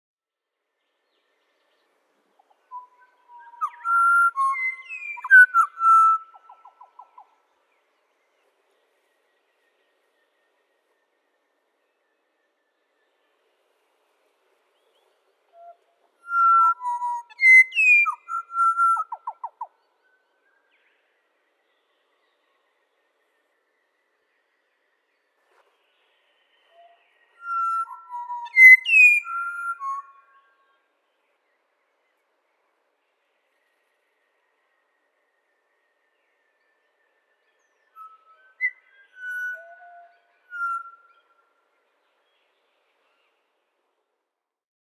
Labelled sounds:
Pied Butcherbird (Cracticus nigrogularis)
- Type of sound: song
- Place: Bimbi, New South Wales, Australia
- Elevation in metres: 480
- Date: 2021-10-08 08:00